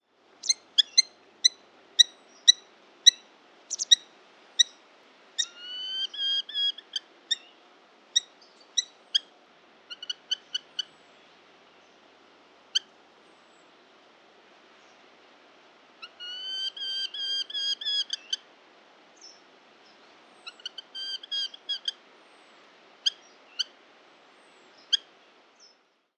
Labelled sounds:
Eurasian Hobby (Falco subbuteo)
- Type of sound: call
- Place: Rönnholmen, Västerbottens län, Sweden
- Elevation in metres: 0
- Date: 2022-05-06 06:00
- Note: Two birds at potential breeding site